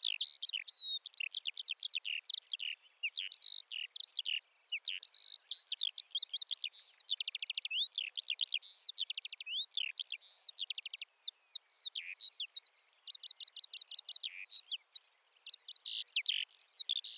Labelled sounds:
Eurasian Skylark (Alauda arvensis)
- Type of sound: song